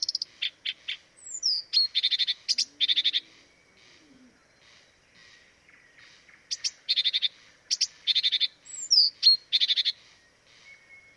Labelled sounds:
Blyth's Reed Warbler (Acrocephalus dumetorum)
- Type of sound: song